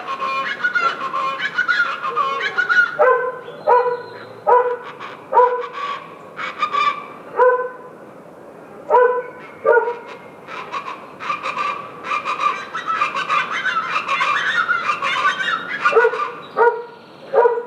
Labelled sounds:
Plain Chachalaca (Ortalis vetula)
- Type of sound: song